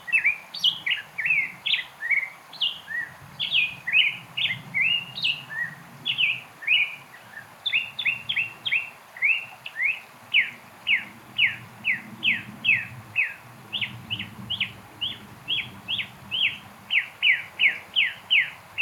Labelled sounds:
Black-headed Grosbeak (Pheucticus melanocephalus)